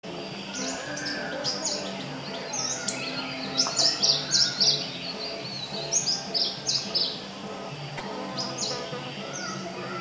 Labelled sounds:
Hartert's Leaf Warbler (Phylloscopus goodsoni)
- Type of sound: call
- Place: Tatkon, Yamethin, Naypyidaw Union Territory, Myanmar
- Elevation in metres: 600
- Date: 2015-10-19 08:00